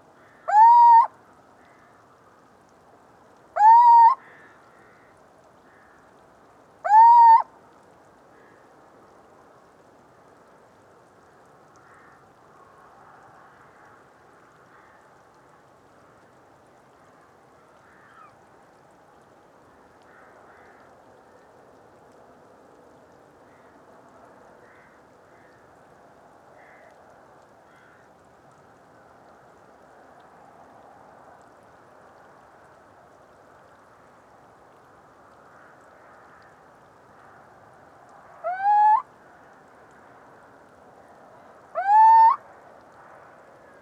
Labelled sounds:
Little Owl (Athene noctua)
- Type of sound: song